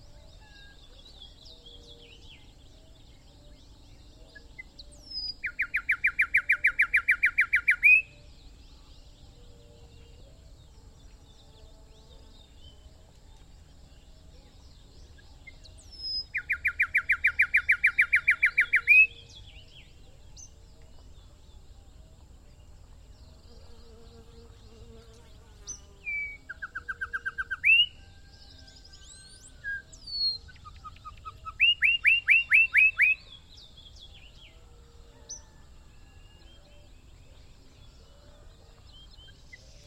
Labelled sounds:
Banded Wren (Thryophilus pleurostictus)
- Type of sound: song